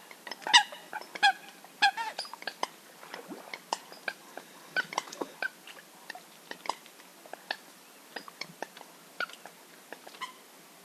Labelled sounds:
Eurasian Coot (Fulica atra)
- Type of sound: call